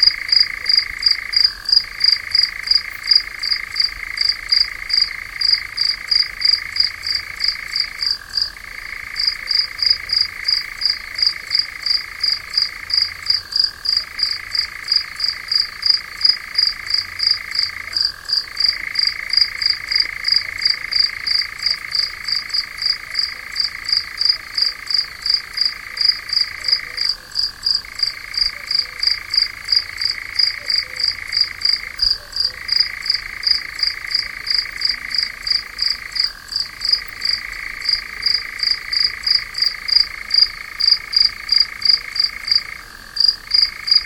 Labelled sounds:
European Nightjar (Caprimulgus europaeus)
- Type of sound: song